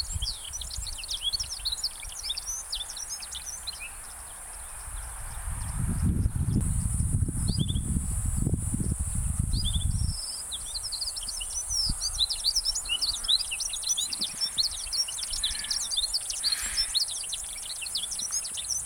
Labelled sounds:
Cape Canary (Serinus canicollis)
- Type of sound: call